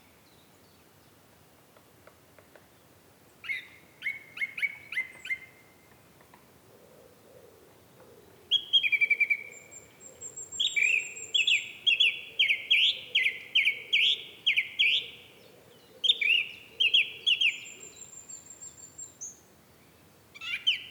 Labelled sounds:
Song Thrush (Turdus philomelos)
- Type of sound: song